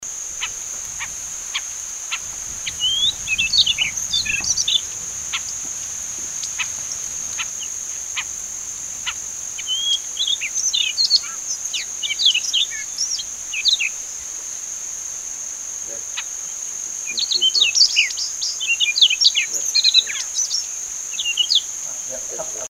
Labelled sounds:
Chinese Rubythroat (Calliope tschebaiewi)
- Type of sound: song
- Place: Kaziranga National Park (watch tower), Golaghat, Assam, India
- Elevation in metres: 70
- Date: 2012-11-23 10:00
- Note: At least one bird seen here in tall grass, I think this bird was responding to playback that the local guide was playing thinking it was a Slender-billed Babbler, from the top of the tower